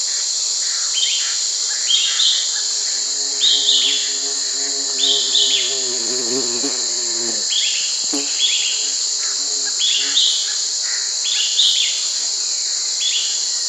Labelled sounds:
Yellow-throated Flycatcher (Conopias parvus)
- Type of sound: call, song
- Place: Rio Javarí, AM. Reserva Natural Palmarí, Brazil
- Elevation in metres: 80
- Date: 2018-09-05 08:30
- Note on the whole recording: Terra firme, a group of birds calling from canopy of a tall tree